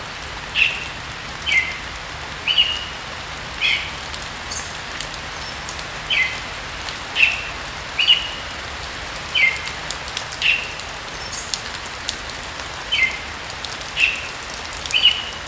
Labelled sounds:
Red-legged Thrush (Turdus plumbeus)
- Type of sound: song